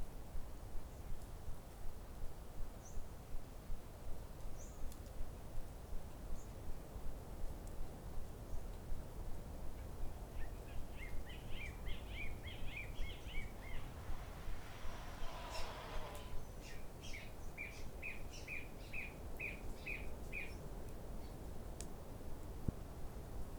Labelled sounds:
Chatham Snipe (Coenocorypha pusilla)